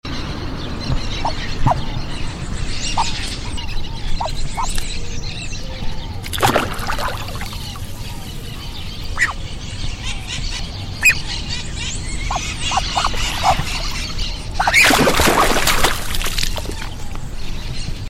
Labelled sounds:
Muscovy Duck (Cairina moschata)
- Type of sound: song
- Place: Goiânia, Goiás., Brazil
- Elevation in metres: 750
- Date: 2009-10-25 09:30
- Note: Rio Meia-Ponte, Setor Jaó - Casal nadando juntos nos remansos imundos do rio com grande poluição urbana